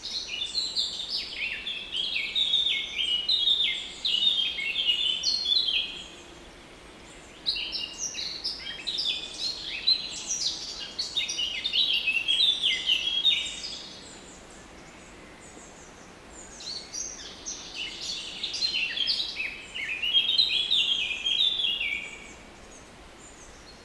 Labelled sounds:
Eurasian Blackcap (Sylvia atricapilla)
- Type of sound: song